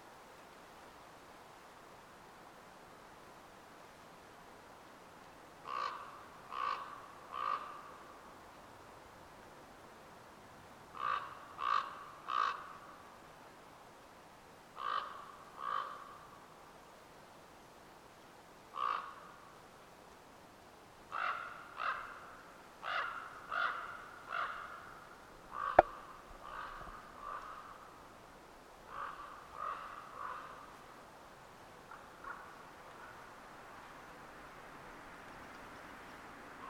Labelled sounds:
Northern Raven (Corvus corax)
- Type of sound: call